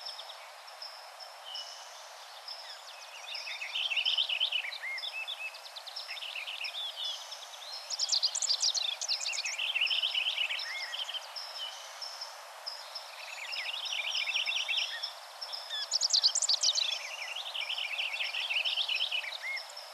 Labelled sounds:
Purple Finch (Haemorhous purpureus)
- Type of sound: song